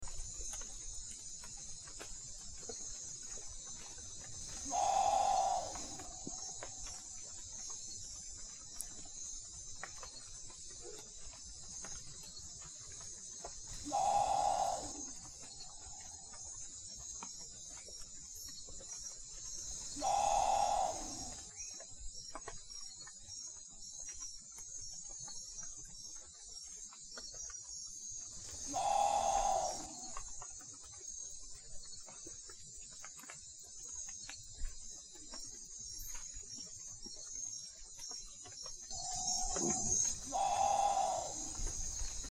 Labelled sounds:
Great Potoo (Nyctibius grandis)
- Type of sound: song
- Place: Wayabo, French Guiana
- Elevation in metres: 0
- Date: 2012-07-29 22:00
- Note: A clearing in a logged secondary forest. Possibly a second bird in the background at the end